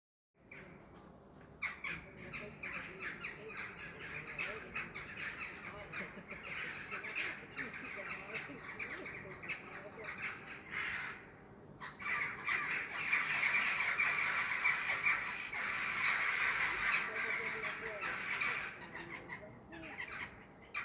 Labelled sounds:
Western Jackdaw (Coloeus monedula)
- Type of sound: call
- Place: San Giovanni in Fiore, Provincia di Cosenza, Calabria, Italy
- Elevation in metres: 1100
- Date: 2021-02-19 18:00
- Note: roost